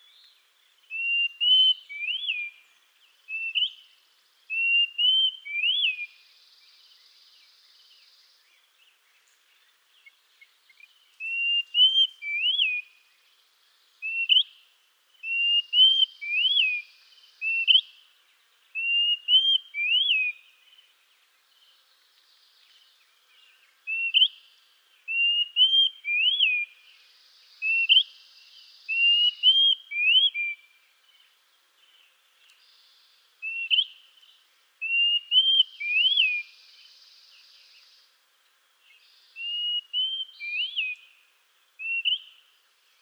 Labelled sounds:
Greater Pewee (Contopus pertinax)
- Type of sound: song